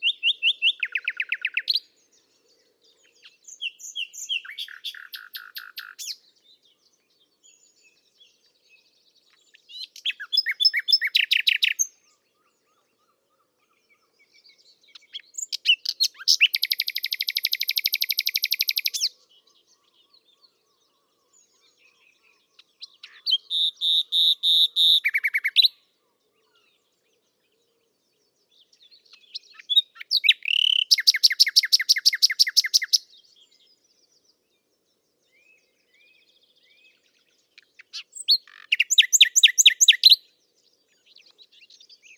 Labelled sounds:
Common Nightingale (Luscinia megarhynchos)
- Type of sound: song